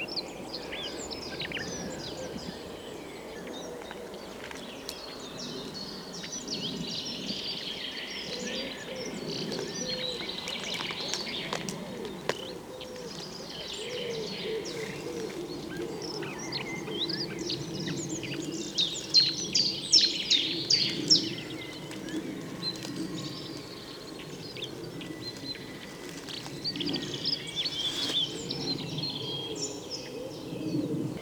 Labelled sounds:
Dunnock (Prunella modularis)